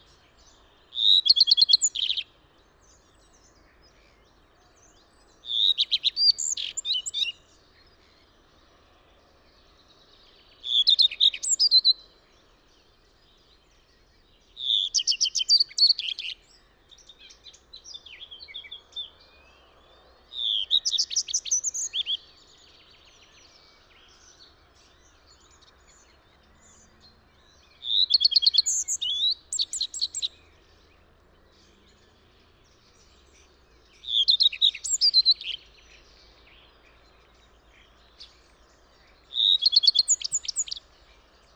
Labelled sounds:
Common Redstart (Phoenicurus phoenicurus)
- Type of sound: song
- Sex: male
- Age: adult
- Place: Neckartailfingen, Ziegelhalde, Stuttgart, Baden-Württemberg, Germany
- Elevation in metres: 320
- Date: 2023-04-30 8:00